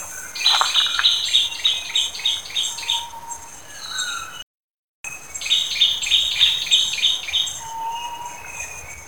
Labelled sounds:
Dark-necked Tailorbird (Orthotomus atrogularis)
- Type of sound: call
- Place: Johor (near Mersing), Johor, Malaysia
- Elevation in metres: 0
- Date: 2017-08-19 08:10